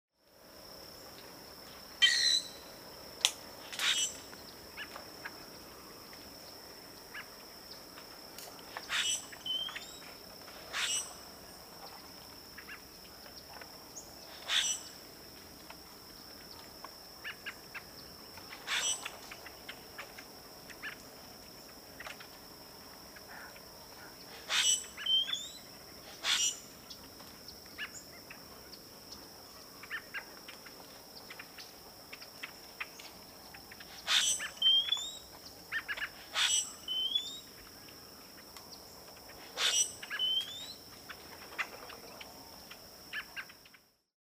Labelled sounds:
Common Grackle (Quiscalus quiscula)
- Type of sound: call
- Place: River Lakes Conservation Area near Viera, Brevard Co, Florida, United States
- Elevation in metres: 0
- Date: 2016-12-05 08:37
- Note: several foraging in oak tree